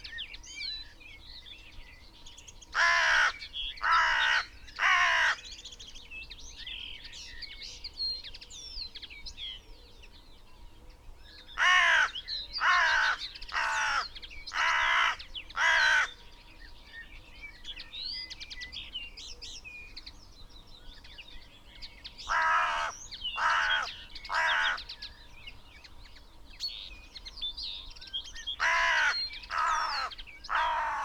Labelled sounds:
Carrion Crow (Corvus corone)
- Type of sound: call